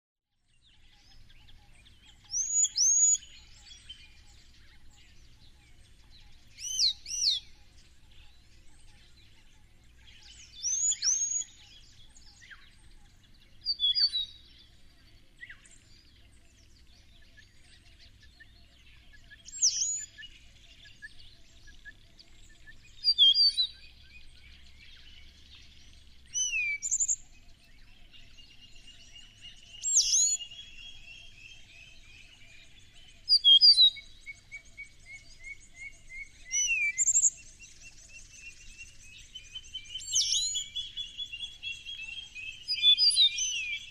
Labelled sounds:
Northern Black Flycatcher (Melaenornis edolioides)
- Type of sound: song
- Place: Mole National Park, Ghana
- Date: 2022-03-19 07:00